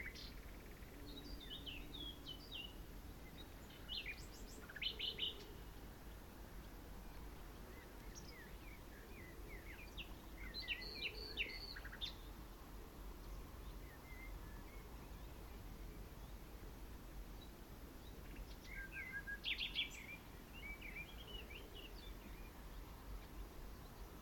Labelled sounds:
Common Nightingale (Luscinia megarhynchos)
- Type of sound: song